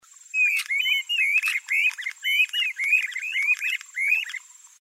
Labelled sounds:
Streamer-tailed Tyrant (Gubernetes yetapa)
- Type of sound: duet
- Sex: female, male
- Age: adult
- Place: Serra das Broas, Carrancas, Minas Gerais, Brazil
- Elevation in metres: 1200
- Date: 2015-08-24 10:00